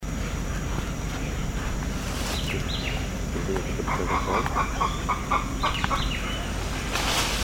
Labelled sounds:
Boat-billed Heron (Cochlearius cochlearius)
- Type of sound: song
- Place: Cumaribo, Vichada, Colombia
- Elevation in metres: 110
- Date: 2008-10-10 07:30